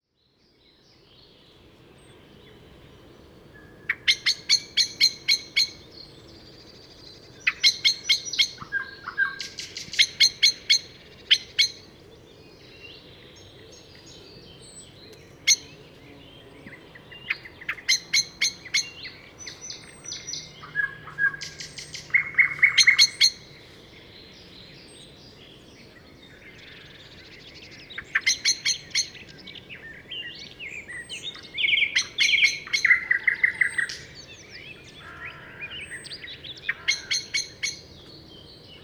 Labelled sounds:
Common Blackbird (Turdus merula)
- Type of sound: alarm call, call
- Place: Ågesta, Huddinge Municipality, Stockholms län, Sweden
- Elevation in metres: 30
- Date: 2023-05-14 09:00